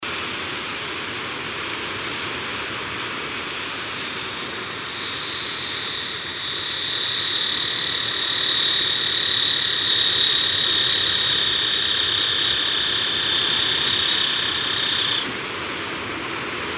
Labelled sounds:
Loja Tapaculo (Scytalopus androstictus)
- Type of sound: song
- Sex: male
- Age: adult
- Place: Zamora-Chinchipe: Quebrada Calderón, upper Río Isimanchi, Cordillera Las Lagunillas, Ecuador
- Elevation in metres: 3150
- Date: 1992-11-08 6:35
- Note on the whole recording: Collected (ZMUC 80135). Tape ref. LXB 576-581, -600